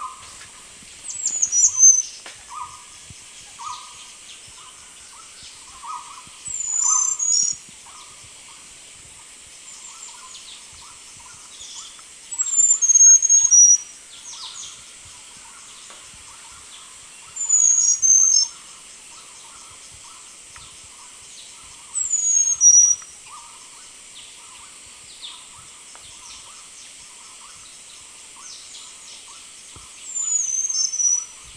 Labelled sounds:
Small Niltava (Niltava macgrigoriae)
- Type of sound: song